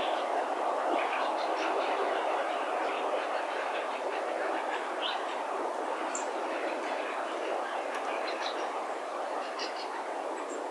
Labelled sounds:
Fieldfare (Turdus pilaris)
- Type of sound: call